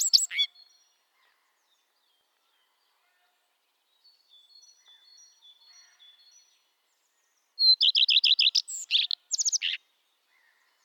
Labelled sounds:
Common Redstart (Phoenicurus phoenicurus)
- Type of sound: song